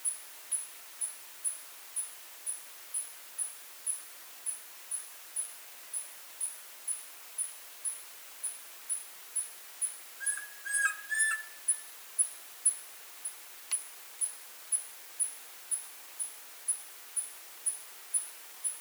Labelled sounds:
Rusty-tinged Antpitta (Grallaria przewalskii)
- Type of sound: song